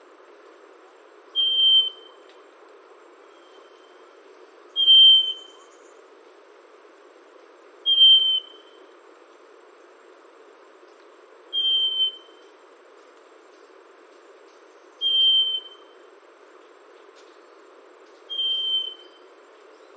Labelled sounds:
Eyebrowed Wren-Babbler (Napothera epilepidota)
- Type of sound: song
- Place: Cikaniki Research Station, Gunung Halimun Salak NP, Nanggung, Bogor, Jawa Barat, Indonesia
- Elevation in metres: 1100
- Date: 2019-06-30 07:30